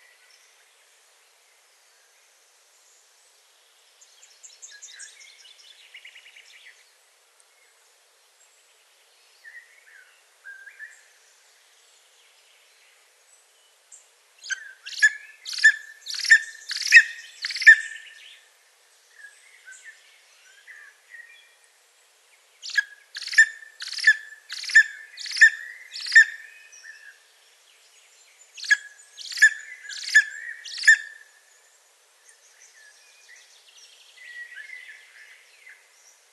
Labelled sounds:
Greater Spotted Eagle (Clanga clanga)
- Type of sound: call